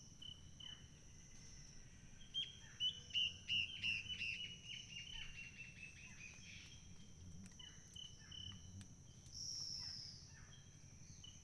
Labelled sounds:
Yellow-browed Antbird (Hypocnemis hypoxantha)
- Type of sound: chur calls and song (duets)